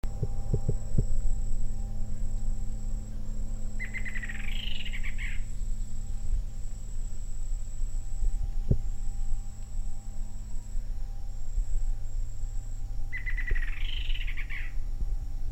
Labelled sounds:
Rusty-winged Antwren (Herpsilochmus frater)
- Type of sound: song
- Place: Brazil Novo Progresso, state of Pará., Brazil
- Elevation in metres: 240
- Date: 2010-11-28 08:00